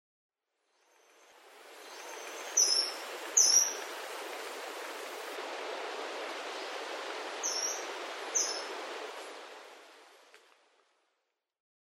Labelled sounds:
Ochre-lored Flatbill (Tolmomyias flaviventris)
- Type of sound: call
- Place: RPPN Vale das Araras - Cavalcante, GO, Brazil
- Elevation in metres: 800
- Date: 2010-12-12 12:00